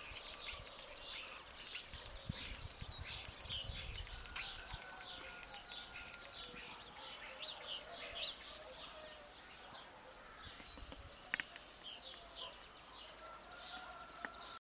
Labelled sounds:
Great Tit (Parus major)
- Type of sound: song